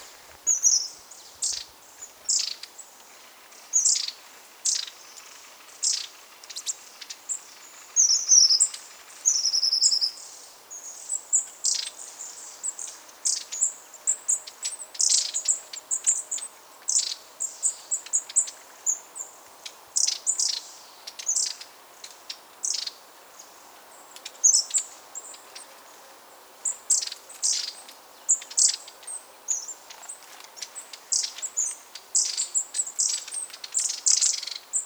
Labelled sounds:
Long-tailed Tit (Aegithalos caudatus)
- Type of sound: call